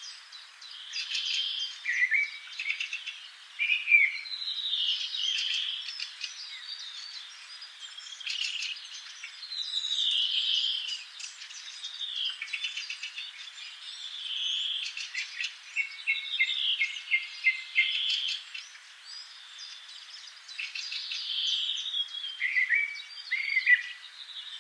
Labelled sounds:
Song Thrush (Turdus philomelos)
- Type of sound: song